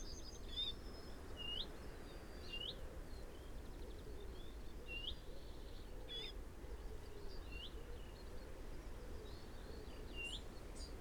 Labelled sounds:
Willow Warbler (Phylloscopus trochilus)
- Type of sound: call